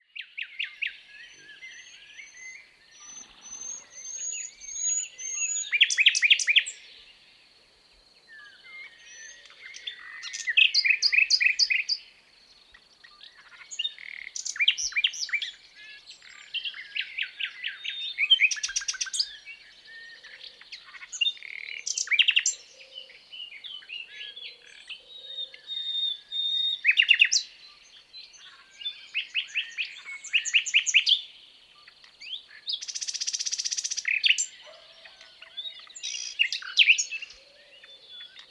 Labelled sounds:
Common Nightingale (Luscinia megarhynchos)
- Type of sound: song
- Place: Cordes-sur-Ciel, Tarn, Occitanie, France
- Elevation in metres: 200
- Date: 2017-05-20 20:50
- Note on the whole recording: Also Alytes obtetricans in the background. High-pass filtered (500Hz, 6dB)